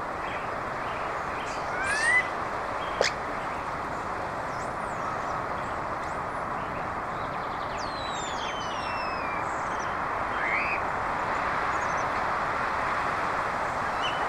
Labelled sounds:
Common Starling (Sturnus vulgaris)
- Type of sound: song